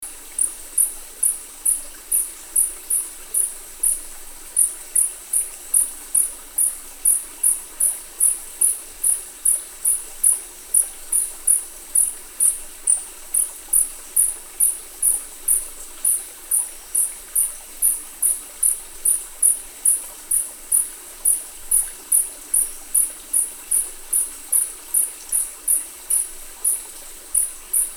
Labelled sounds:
Blue-chinned Sapphire (Chlorestes notata)
- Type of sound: canto
- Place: Sítio Sapupara, Maranguape-CE, Ceará, Brazil
- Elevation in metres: 100
- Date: 2014-06-13 13:15
- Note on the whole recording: remarks:Resposta à Glaucidium brasilianum; habitat:Mata Estacional Seca; recorder:Sony PCM-M10; microphone:Sennheiser ME-066; weather:Nublado